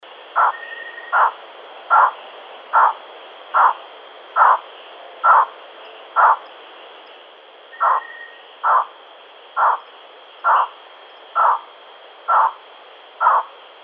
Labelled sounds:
Cebu Hawk-Owl (Ninox rumseyi)
- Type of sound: call
- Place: Nug-As Forest, Alcoy, Cebu, Central Visayas, Philippines
- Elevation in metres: 750
- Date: 2020-03-03 05:28